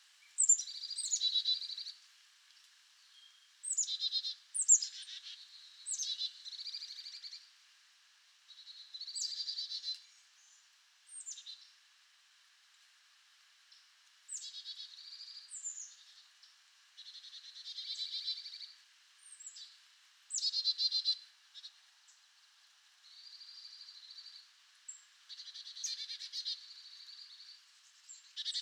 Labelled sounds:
Carolina Chickadee (Poecile carolinensis)
- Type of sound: alarm call